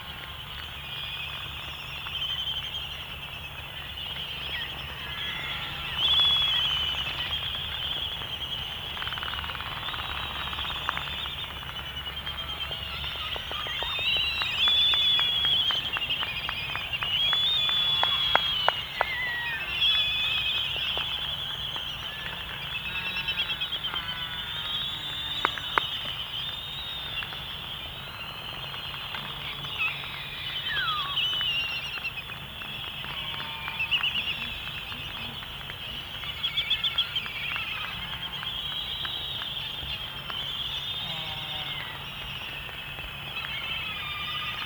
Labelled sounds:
Laysan Albatross (Phoebastria immutabilis)
- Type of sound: call, clappering bills
- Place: Sand Island, Midway Atoll, United States
- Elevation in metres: 10
- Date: 1997-12-23 17:40